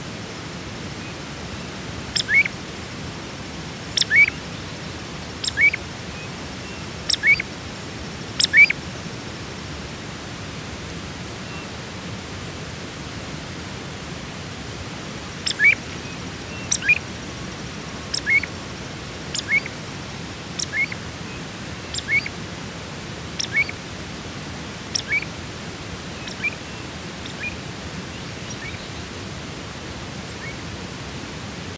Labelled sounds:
Groove-billed Ani (Crotophaga sulcirostris)